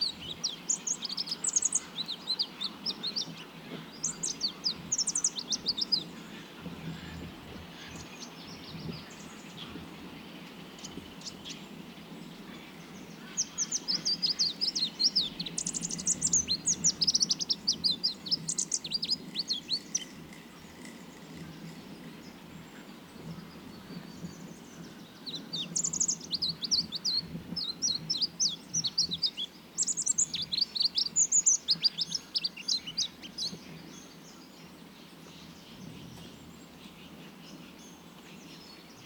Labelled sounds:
Pallas's Leaf Warbler (Phylloscopus proregulus)
- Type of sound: song